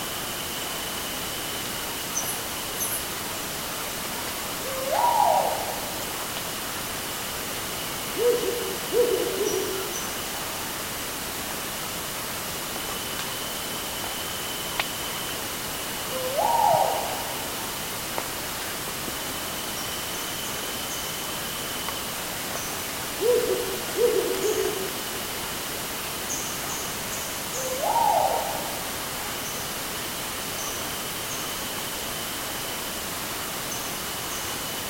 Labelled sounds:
African Wood Owl (Strix woodfordii)
- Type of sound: call